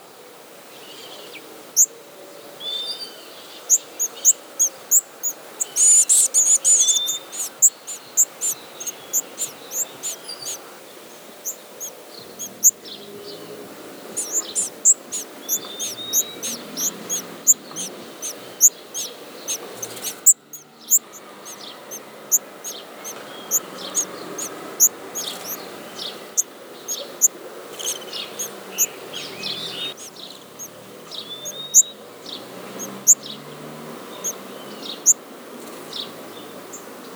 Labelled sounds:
Crowned Slaty Flycatcher (Griseotyrannus aurantioatrocristatus)
- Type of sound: begging call, call
- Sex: female, male
- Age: adult, juvenile
- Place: Cruzeiro do Oeste, Cruzeiro do Oeste, Paraná, Brazil
- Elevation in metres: 460
- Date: 2022-11-30 17:30
- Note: Gravação realizada em ambiente urbano. Havia Três indivíduos; um imaturo, já voando, recebia alimento dos pais